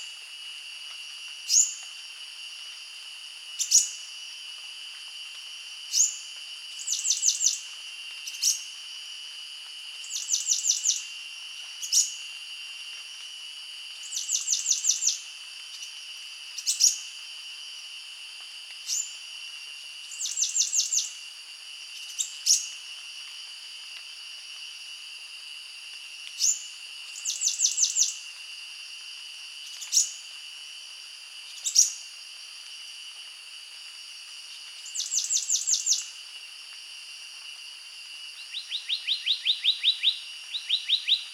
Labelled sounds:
Black-naped Monarch (Hypothymis azurea)